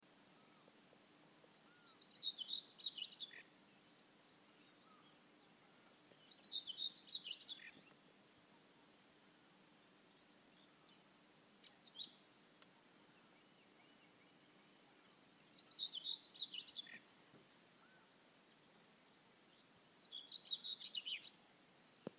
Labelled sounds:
Common Whitethroat (Curruca communis)
- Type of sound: song
- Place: Nordmaling Municipality, Västerbottens län, Sweden
- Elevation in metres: 10
- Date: 2018-06-10 02:30